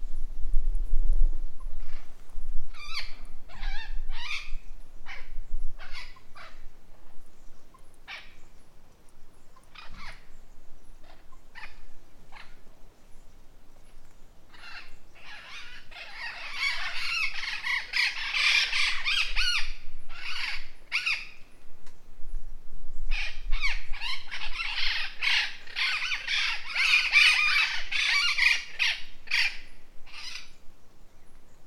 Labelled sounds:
Yellow-eared Parrot (Ognorhynchus icterotis)
- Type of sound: call